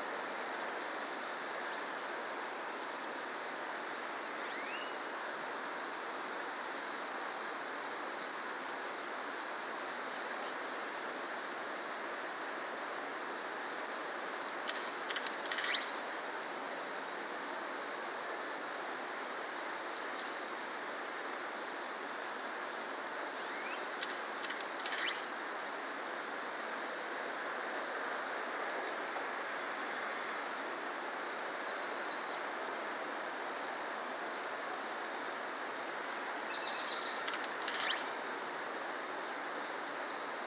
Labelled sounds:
Great-tailed Grackle (Quiscalus mexicanus)
- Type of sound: song